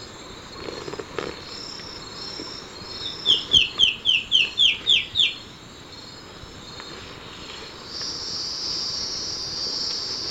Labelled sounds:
Stub-tailed Antbird (Sipia berlepschi)
- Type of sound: song